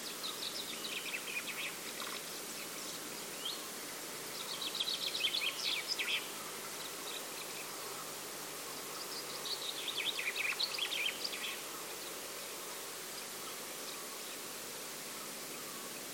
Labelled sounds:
Common Chaffinch (Fringilla coelebs)
- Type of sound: song